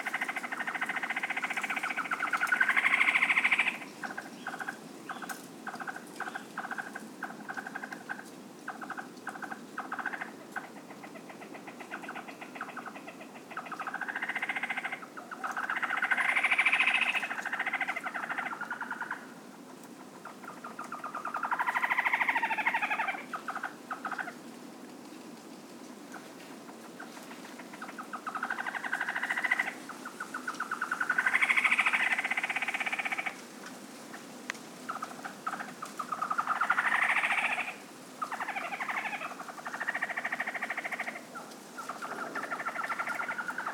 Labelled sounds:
Black-headed Trogon (Trogon melanocephalus)
- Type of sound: call